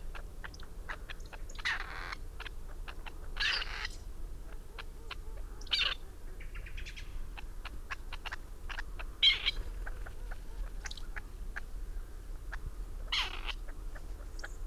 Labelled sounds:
Grey Partridge (Perdix perdix)
- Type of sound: call